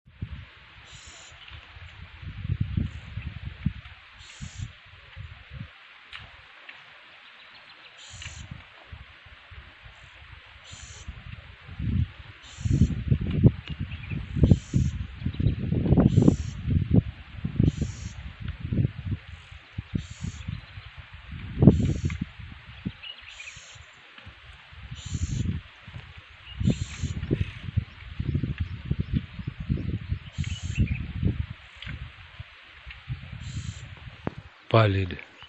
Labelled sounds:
Pale Flycatcher (Melaenornis pallidus)
- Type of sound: call
- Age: juvenile
- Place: Mandegee farm, oloitoktok, Kenya
- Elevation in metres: 1500
- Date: 2022-05-18 11:15
- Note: adult seen with food item nearby